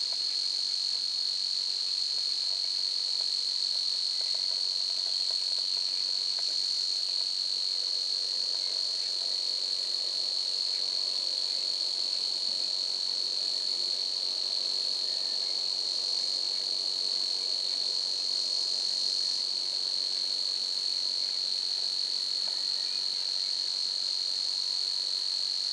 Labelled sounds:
Savi's Warbler (Locustella luscinioides)